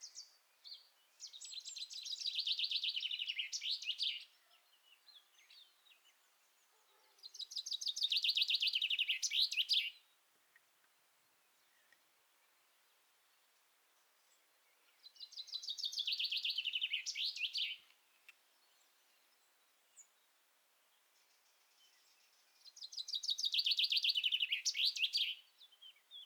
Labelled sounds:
Common Chaffinch (Fringilla coelebs)
- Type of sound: song